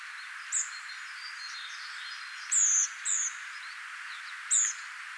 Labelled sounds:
Olive-backed Pipit (Anthus hodgsoni)
- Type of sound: song
- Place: Rechka Mishiha village at Baikal Ringing Station, Tankhoy, Irkutsk, Russian Federation
- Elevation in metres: 461
- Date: 2018-05-26 05:51
- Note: Volume increase and high pass using Audacity. Local breeding pair